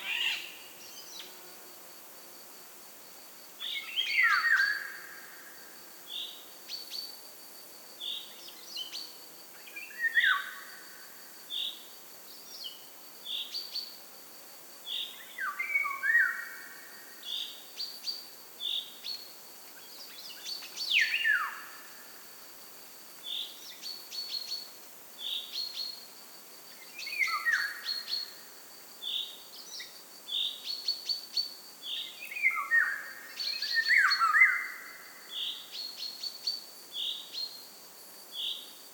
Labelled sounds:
Eurasian Golden Oriole (Oriolus oriolus)